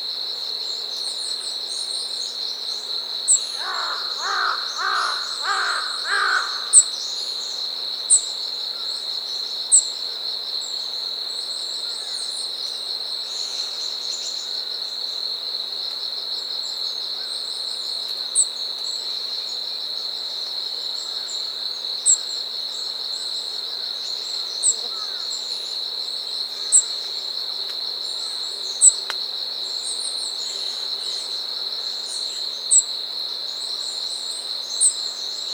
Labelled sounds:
Varied Tit (Sittiparus varius)
- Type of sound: call